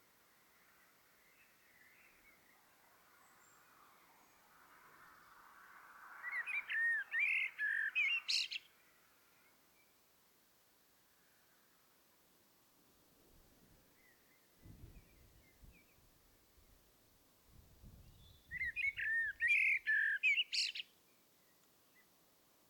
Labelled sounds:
Common Blackbird (Turdus merula)
- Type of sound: song